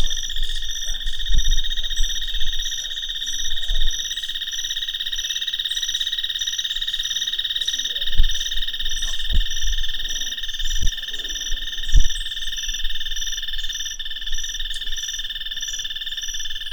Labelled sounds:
Santa Marta Tapaculo (Scytalopus sanctaemartae)